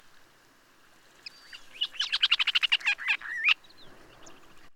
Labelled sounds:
Semipalmated Plover (Charadrius semipalmatus)
- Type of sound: call
- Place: Unión Hidalgo, Juchitán de Zaragoza, Oaxaca, Mexico
- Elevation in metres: 10
- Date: 2021-02-18 09:00
- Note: wildtronics mono amplified Tascam Dr 05 the bird produce this calls when another one approach and it flattens and call like that.. may be agressive calls or interaction calls